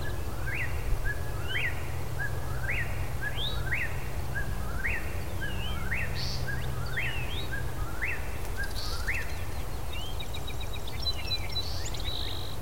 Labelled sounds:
Eastern Whip-poor-will (Antrostomus vociferus)
- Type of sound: song